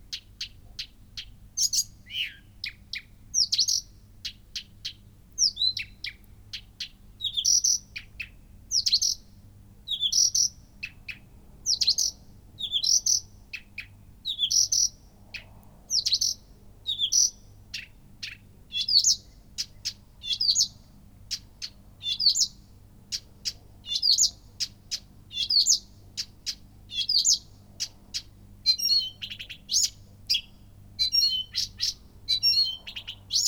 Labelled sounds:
Blyth's Reed Warbler (Acrocephalus dumetorum)